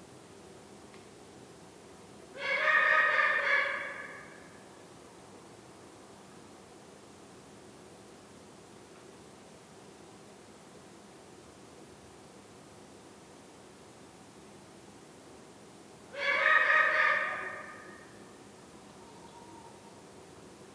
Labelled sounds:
Eurasian Eagle-Owl (Bubo bubo)
- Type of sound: song